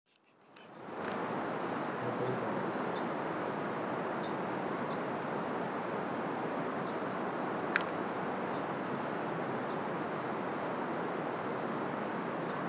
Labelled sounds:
Sichuan Leaf Warbler (Phylloscopus forresti)
- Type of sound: call
- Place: Walong, Arunachal Pradesh, India
- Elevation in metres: 1300
- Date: 2020-12-25 15:00
- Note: Two birds audible. Seems like Sichuan Leaf Warbler (P. forresti). Need confirmation and opinions of experts